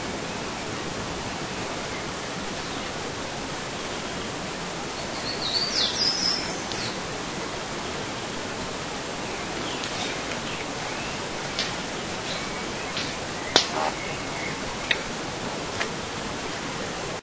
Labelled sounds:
White-bearded Manakin (Manacus manacus)
- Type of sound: chasquidos de alas